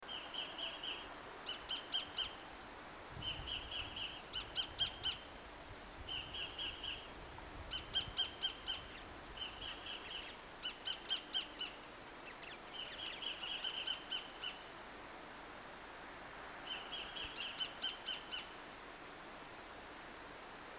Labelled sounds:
Sacred Kingfisher (Todiramphus sanctus)
- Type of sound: call
- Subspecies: vagans
- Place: Te Kouma, Thames-Coromandel District, Waikato, New Zealand
- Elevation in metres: 10
- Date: 2017-10-01 12:00